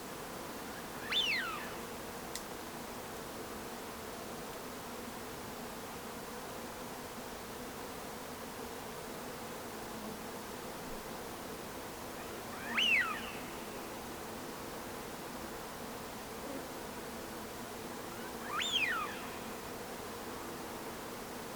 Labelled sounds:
Eurasian Wigeon (Mareca penelope)
- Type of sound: song